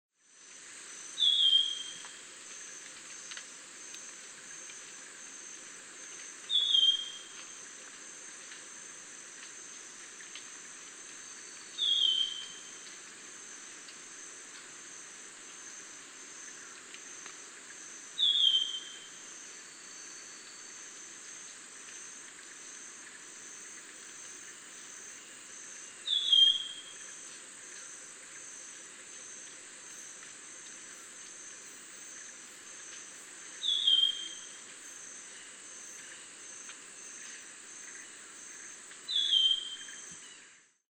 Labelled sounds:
Bornean Black-capped Babbler (Pellorneum capistratoides)
- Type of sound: song
- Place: Klias Forest Reserve, Sabah, Borneo, Malaysia
- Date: 2017-02-01 09:00